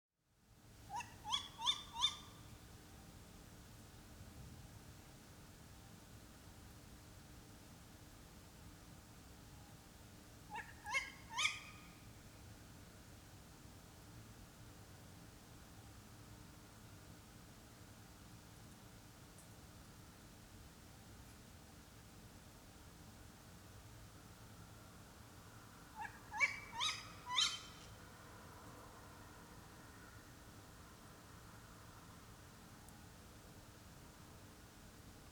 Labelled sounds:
Tawny Owl (Strix aluco)
- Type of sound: call
- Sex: male
- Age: adult
- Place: Cordes-sur-Ciel, Tarn, Occitanie, France
- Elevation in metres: 280
- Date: 2022-10-10 05:00
- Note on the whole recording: High-pass filtered. r4r + stereo clippy em272